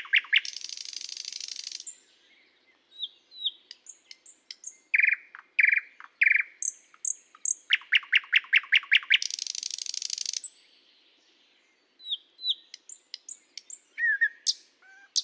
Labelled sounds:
Thrush Nightingale (Luscinia luscinia)
- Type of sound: song